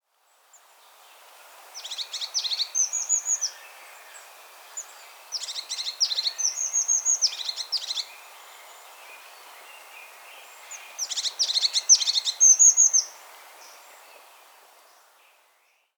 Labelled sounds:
European Crested Tit (Lophophanes cristatus)
- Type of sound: call
- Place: Östersundom, Helsinki, Uusimaa, Finland
- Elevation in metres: 0
- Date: 2021-04-14 10:20